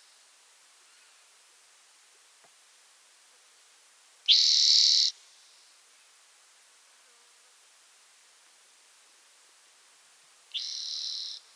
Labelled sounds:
Spotted Towhee (Pipilo maculatus)
- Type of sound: song